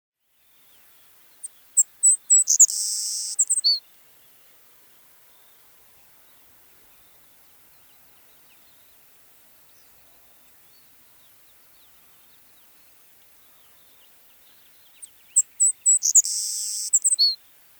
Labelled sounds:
Savannah Sparrow (Passerculus sandwichensis)
- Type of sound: song
- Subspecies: beldingi
- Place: Tijuana Slough NWR, trail from south end of 5th street, Imperial Beach, California, United States
- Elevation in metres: 0
- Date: 2021-05-01 07:25